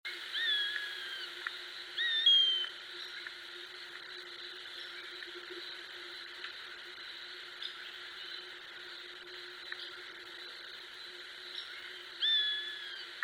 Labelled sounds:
Short-tailed Hawk (Buteo brachyurus)
- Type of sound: call, song
- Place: Colima, Cuscatlan, El Salvador
- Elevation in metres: 260
- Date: 2013-03-26 14:00
- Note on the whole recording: Recorded at Colima Natural Protected Area, Cuscatlán. Amplified recording